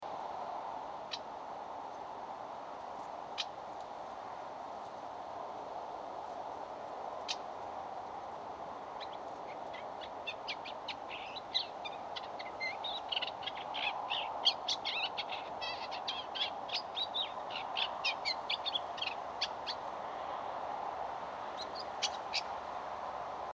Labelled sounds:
Eurasian Reed Warbler (Acrocephalus scirpaceus)
- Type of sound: call, subsong
- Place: Danderyd Municipality, Stockholm County, Sweden
- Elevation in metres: 10
- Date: 2022-08-28 08:00